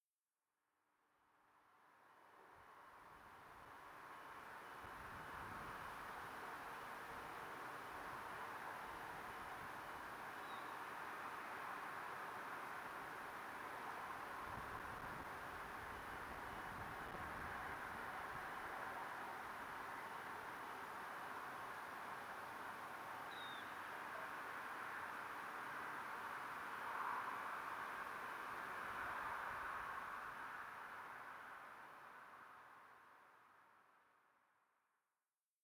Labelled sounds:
Dunlin (Calidris alpina)
- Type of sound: nocturnal flight call
- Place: Poznań, Poznań, wielkopolskie, Poland
- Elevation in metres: 90
- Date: 2019-09-09 03:40
- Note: High Pass Filter (12dB/1000Hz)